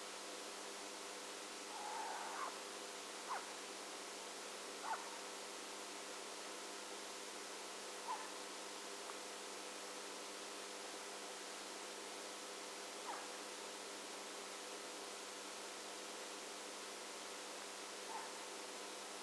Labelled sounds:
Boreal Owl (Aegolius funereus)